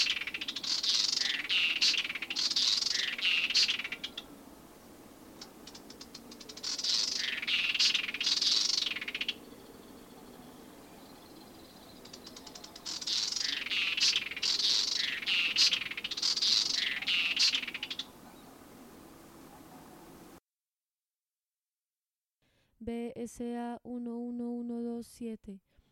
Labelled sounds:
Apolinar's Wren (Cistothorus apolinari)
- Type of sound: duet